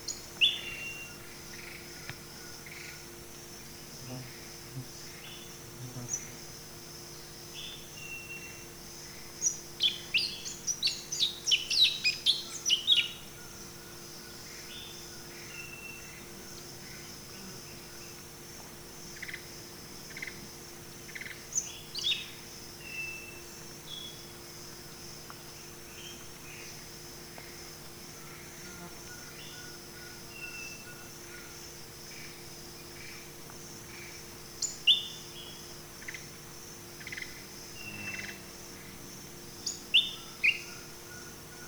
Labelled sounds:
Orange-throated Tanager (Wetmorethraupis sterrhopteron)
- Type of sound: call